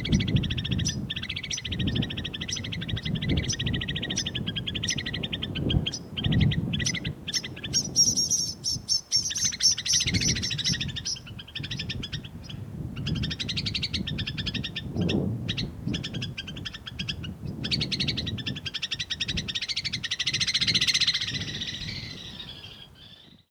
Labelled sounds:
White-winged Snowfinch (Montifringilla nivalis)